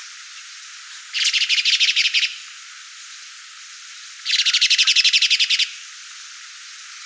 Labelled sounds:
Hoary-throated Barwing (Actinodura nipalensis)
- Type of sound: alarm call, call
- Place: Thungri, India
- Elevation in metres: 2500
- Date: 2024-02-19 14:00